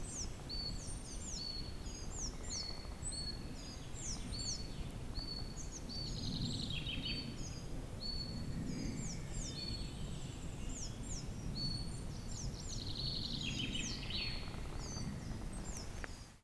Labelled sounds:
Coal Tit (Periparus ater)
- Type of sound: alarm call, call
- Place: Bannwald Bärlochkar, Baden-Württemberg, Germany
- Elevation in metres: 750
- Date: 2017-05-20 12:20